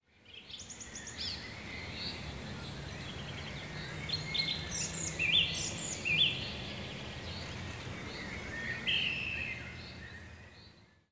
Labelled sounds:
Song Thrush (Turdus philomelos)
- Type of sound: imitation, song
- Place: Naturpark Stromberg-Heuchelberg, Baden-Württemberg, Germany
- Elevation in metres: 300
- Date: 2021-05-09 20:40
- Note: Mimicry of Red Crossbill Loxia curvirostra flight call type N4. Clearing surrounded by mixed forest. Extract of XC660995. Volume +10 dB. Equipment: Sony PCM-D100